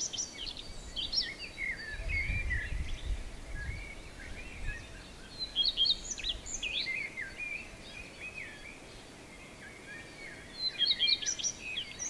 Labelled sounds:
Common Redstart (Phoenicurus phoenicurus)
- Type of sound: song